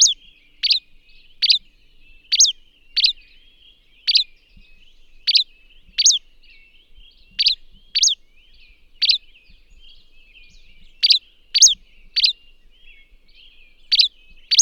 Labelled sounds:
Buff-breasted Flycatcher (Empidonax fulvifrons)
- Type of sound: dawn song